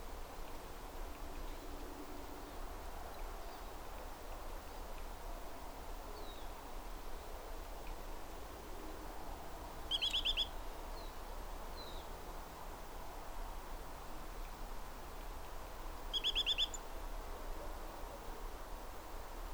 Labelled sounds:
Eurasian Nuthatch (Sitta europaea)
- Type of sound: call